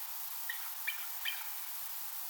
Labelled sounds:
Bald Eagle (Haliaeetus leucocephalus)
- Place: Fort Snelling Unorganized Territory (near Minneapolis), Hennepin County, Minnesota, United States
- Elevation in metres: 260
- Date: 2023-03-23 16:00